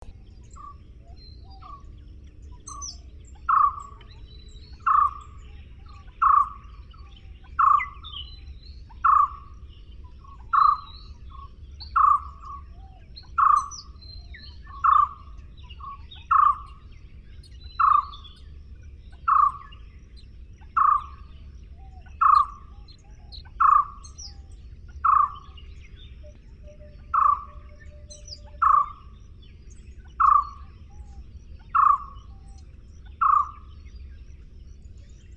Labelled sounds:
White-cheeked Barbet (Psilopogon viridis)
- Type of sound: call
- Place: Bardez (near Succorro), North Goa, Goa, India
- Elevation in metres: 20
- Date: 2009-02-07 09:30